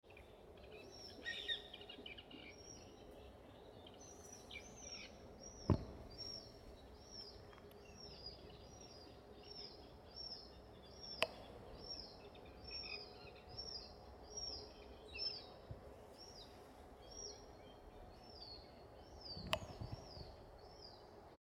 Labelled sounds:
Western Marsh Harrier (Circus aeruginosus)
- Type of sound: call, flight call
- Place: Gmina Pszczyna (near Pszczyna), pszczyński, śląskie, Poland
- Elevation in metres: 240
- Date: 2016-07-22 08:00